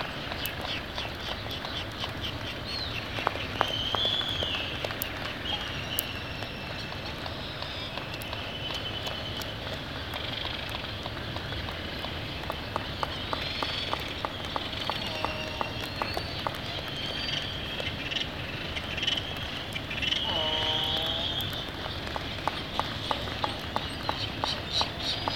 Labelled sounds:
Laysan Albatross (Phoebastria immutabilis)